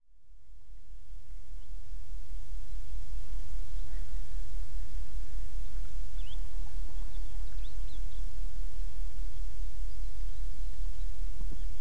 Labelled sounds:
Spotted Redshank (Tringa erythropus)
- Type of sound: call, flight call
- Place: Robertsfors Ö, Robertsfors Municipality, Västerbottens län, Sweden
- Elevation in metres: 0
- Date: 2023-08-20 05:00